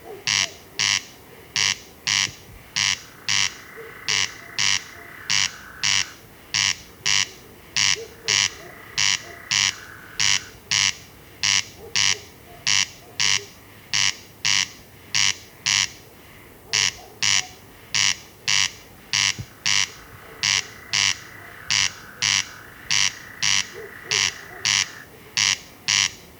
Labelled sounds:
Corn Crake (Crex crex)
- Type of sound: song